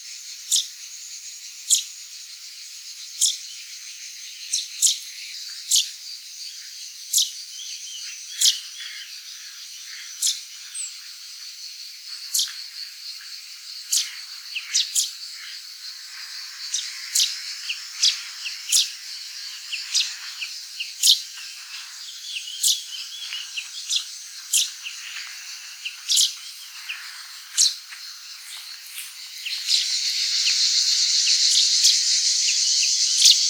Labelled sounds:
Common Chaffinch (Fringilla coelebs)
- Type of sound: call, tsip call from young bird
- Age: juvenile
- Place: Hyères, Var, Provence-Alpes-Côte d'Azur, France
- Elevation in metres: 60
- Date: 2017-06-20 07:00